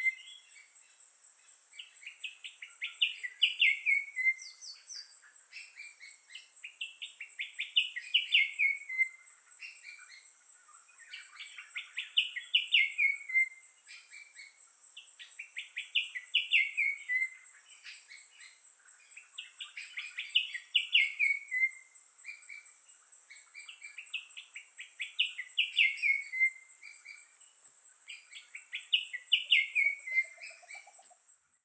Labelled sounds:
Puvel's Illadopsis (Illadopsis puveli)
- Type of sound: song